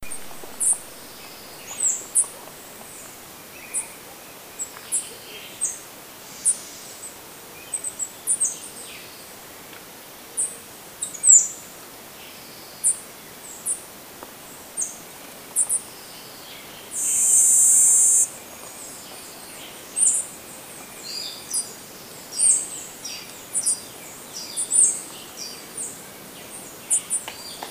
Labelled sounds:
Greater Antillean Bullfinch (Melopyrrha violacea)
- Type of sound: call, song
- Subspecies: ruficollis
- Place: Drapers, Portland, Jamaica
- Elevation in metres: 30
- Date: 2010-04-13 07:13